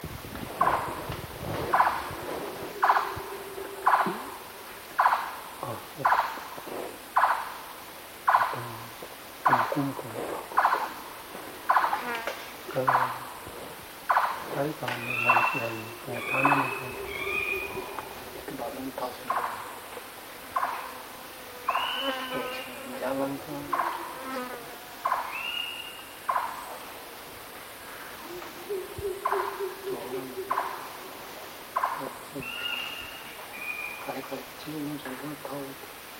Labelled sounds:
Rufous-bellied Kookaburra (Dacelo gaudichaud)
- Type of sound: song
- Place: Tangguh, West Papua, Indonesia
- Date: 2002-03-23 11:15